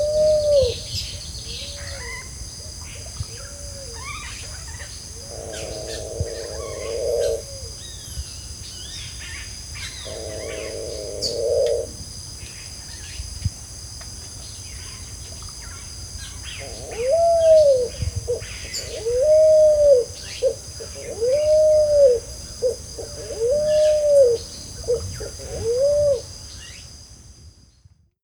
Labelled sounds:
Pale-vented Pigeon (Patagioenas cayennensis)